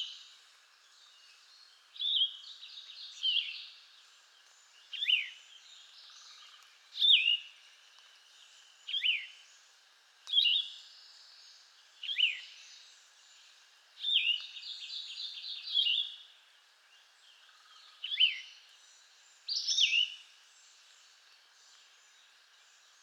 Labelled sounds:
Yellow-throated Vireo (Vireo flavifrons)
- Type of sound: song